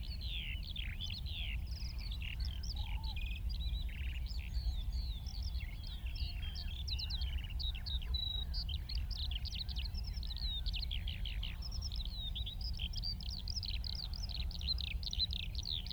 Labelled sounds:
Eurasian Skylark (Alauda arvensis)